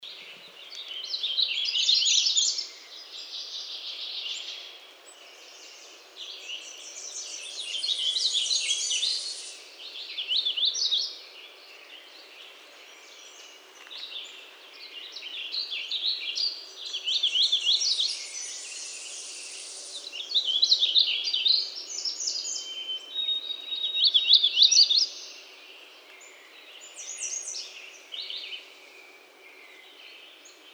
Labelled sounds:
Warbling Vireo (Vireo gilvus)
- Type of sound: song
- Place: Luyben Mainline Access Road, Liard Highway, British Columbia, Canada
- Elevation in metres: 500
- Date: 2014-06-15 18:01
- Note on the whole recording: I recorded this bird because it sounded like Eastern Warbling to me versus the many Westerns I had been hearing; most songs do sound fast and smooth to me, but there are a couple later in the recording that sound burrier like Western, and because Western was common in the area, there could have been two birds in this recording; anyway, not sure what is what; Eastern would be very rare this far west (and sympatry, as rumored by Barlow, would be very interesting); perhaps just an excited Western (swainsoni)?